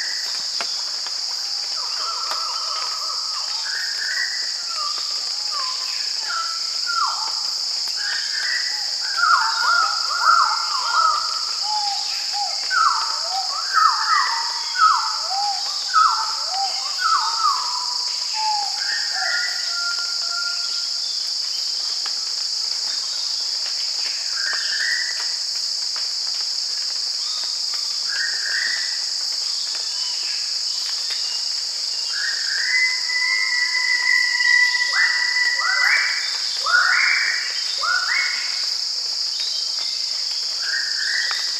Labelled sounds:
Lesser Bird-of-paradise (Paradisaea minor)
- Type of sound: song